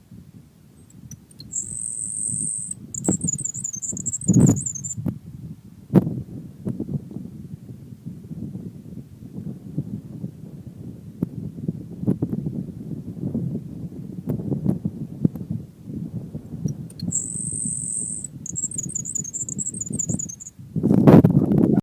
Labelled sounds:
Grasshopper Sparrow (Ammodramus savannarum)
- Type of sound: song